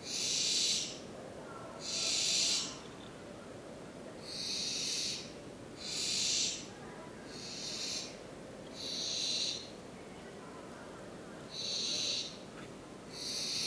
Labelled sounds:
Western Barn Owl (Tyto alba)